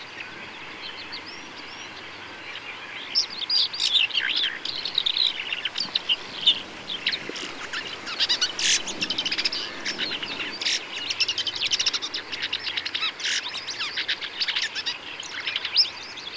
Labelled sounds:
Red-backed Shrike (Lanius collurio)
- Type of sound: song